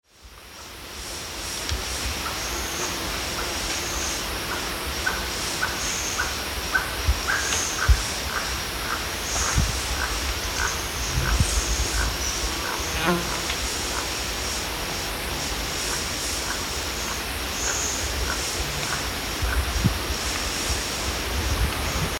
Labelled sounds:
Black-throated Toucanet (Aulacorhynchus atrogularis)
- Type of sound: song
- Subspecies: cyanolaemus
- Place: Morona-Santiago: w-slope Cord. de Cutucú, Ecuador
- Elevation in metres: 1900
- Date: 2002-08-19 15:30